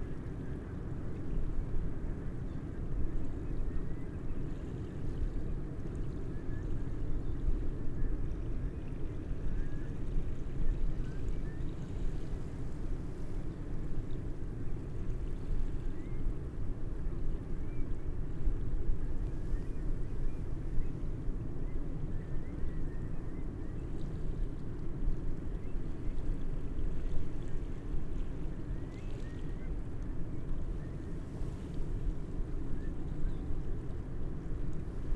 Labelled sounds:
Pink-footed Goose (Anser brachyrhynchus)